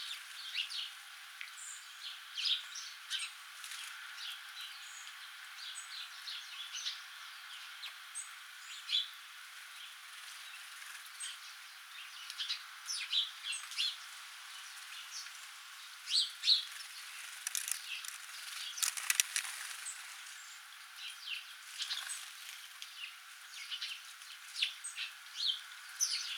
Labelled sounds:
House Sparrow (Passer domesticus)